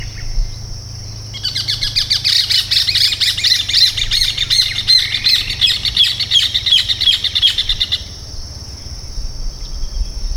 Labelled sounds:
Rufous Hornero (Furnarius rufus)
- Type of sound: song
- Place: Carlos Pellegrini, Corrientes, Argentina
- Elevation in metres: 70
- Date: 2017-03-28 08:30